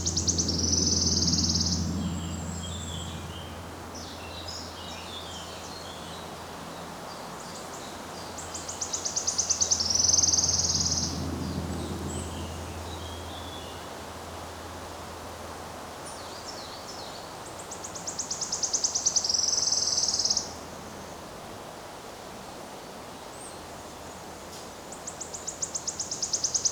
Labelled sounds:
Wood Warbler (Phylloscopus sibilatrix)
- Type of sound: song